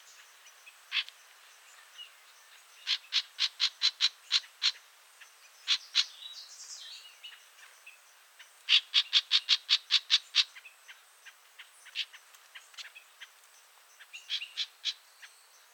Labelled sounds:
Cozumel Vireo (Vireo bairdi)
- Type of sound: call
- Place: San Miguel, Cozumel, Quintana Roo, Mexico
- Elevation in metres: 10
- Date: 2016-08-11 16:00